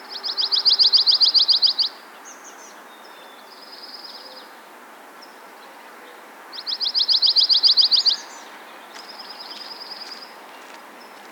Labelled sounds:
Dark-eyed Junco (Junco hyemalis)
- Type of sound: song